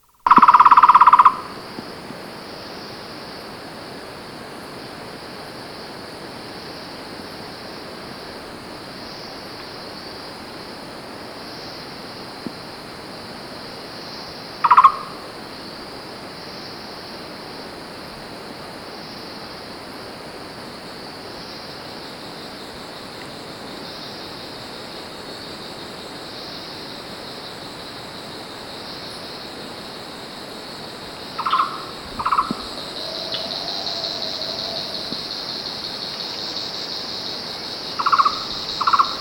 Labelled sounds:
Flame-fronted Barbet (Psilopogon armillaris)
- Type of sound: song
- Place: Gunung Gede National Park, Java, Indonesia
- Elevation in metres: 1730
- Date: 1996-04-10